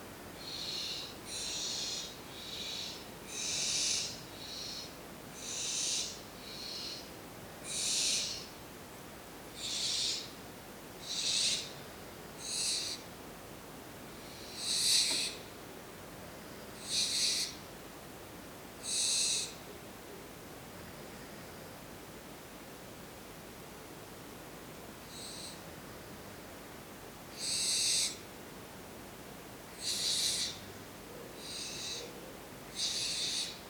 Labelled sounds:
Western Barn Owl (Tyto alba)